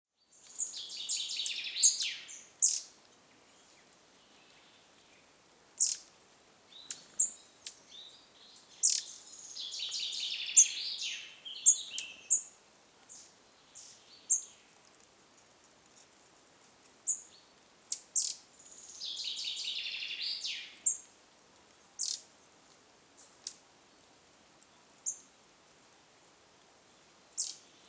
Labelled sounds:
Long-tailed Tit (Aegithalos caudatus)
- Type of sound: call
- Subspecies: alpinus
- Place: Tovidarreh, Mazandaran Province, Iran
- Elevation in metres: 1500
- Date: 2022-04-19 10:20